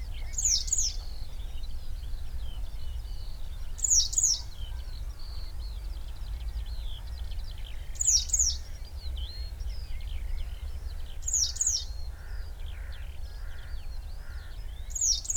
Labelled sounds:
Western Yellow Wagtail (Motacilla flava)